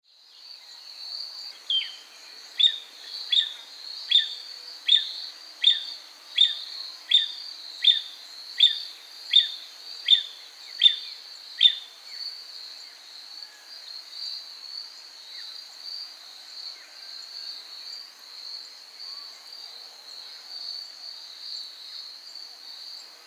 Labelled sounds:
Lesser Honeyguide (Indicator minor)
- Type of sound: song
- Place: Kamfinsa Area, Copperbelt Province, Zambia
- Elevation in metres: 1200
- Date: 2020-02-21